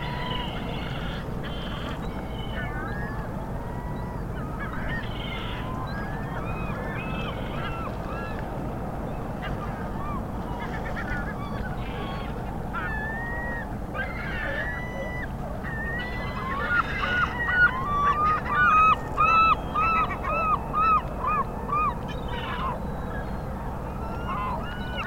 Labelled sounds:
Glaucous-winged Gull (Larus glaucescens)
- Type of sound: call